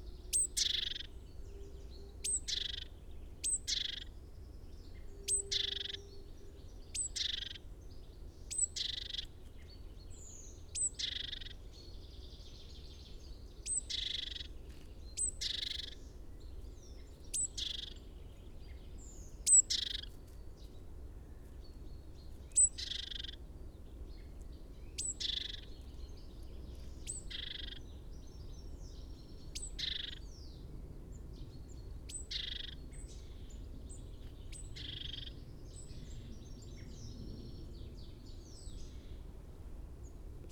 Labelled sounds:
Eurasian Blue Tit (Cyanistes caeruleus)
- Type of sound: call